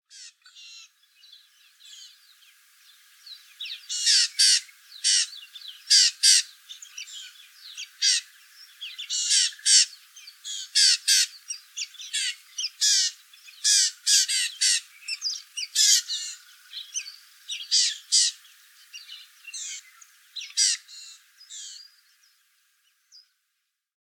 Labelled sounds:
Rattling Cisticola (Cisticola chiniana)
- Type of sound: call
- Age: adult
- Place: City of Matlosana (near Hartbeesfontein), Southern DC, North West, South Africa
- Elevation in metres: 1400
- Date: 2021-04-23 09:00
- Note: Flock calling to each other as they forage in thornveld